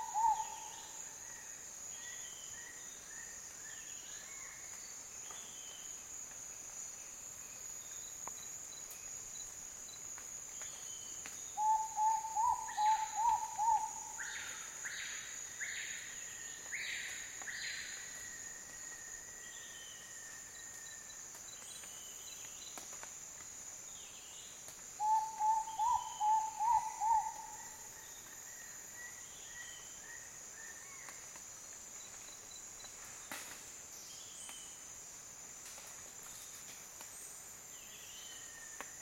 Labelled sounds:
Spotted Antpitta (Hylopezus macularius)
- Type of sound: song